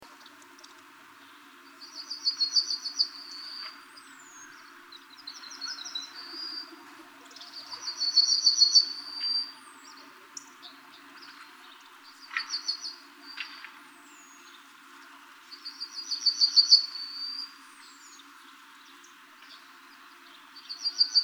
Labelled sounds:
Yellowhammer (Emberiza citrinella)
- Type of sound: call, song
- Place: Hel, Pomorskie Voivodeship, Poland
- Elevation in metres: 0
- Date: 2014-02-28 11:00